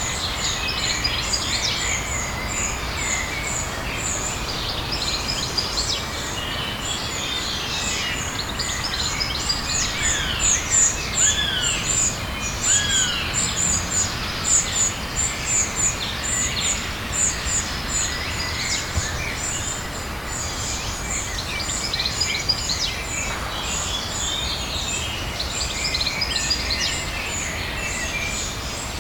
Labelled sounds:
Northern Goshawk (Accipiter gentilis)
- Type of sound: begging call